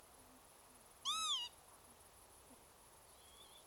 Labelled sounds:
Northern Lapwing (Vanellus vanellus)
- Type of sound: call, flight call
- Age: juvenile, uncertain
- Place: bernissart, Belgium
- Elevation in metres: 20
- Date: 2020-07-29 23:30
- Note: Sounds trap. HP Filter 1000Hz, -6dB. EM172 + ZOOM H5